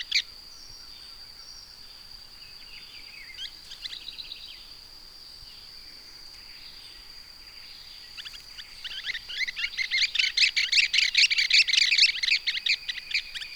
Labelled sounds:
Yellow Tyrannulet (Capsiempis flaveola)